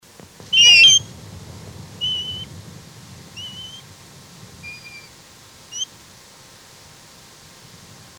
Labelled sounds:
Magellanic Oystercatcher (Haematopus leucopodus)
- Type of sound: call
- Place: Santa Cruz: Laguna de los Escarchados, Argentina
- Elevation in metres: 740
- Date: 1984-02-04